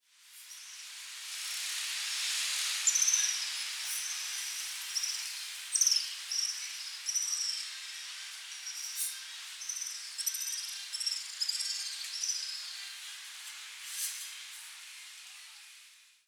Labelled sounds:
House Swift (Apus nipalensis)
- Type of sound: flight call
- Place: Bangkok, Krung Thep Maha Nakhon, Thailand
- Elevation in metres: 0
- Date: 2021-12-31 17:30